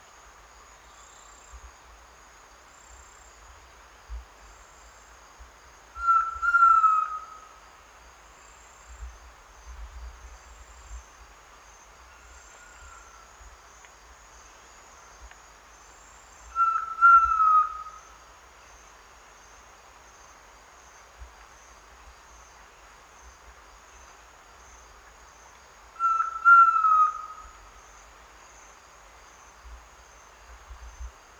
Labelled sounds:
Ochre-striped Antpitta (Grallaria dignissima)
- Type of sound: song